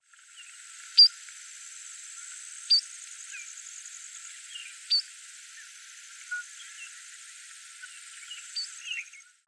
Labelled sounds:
Three-banded Plover (Charadrius tricollaris)
- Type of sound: flight call
- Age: adult
- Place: City of Matlosana (near Klerksdorp), Southern DC, North West, South Africa
- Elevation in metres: 1400
- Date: 2021-05-21 15:30
- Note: Bird calling as it flew up from shore of farm dam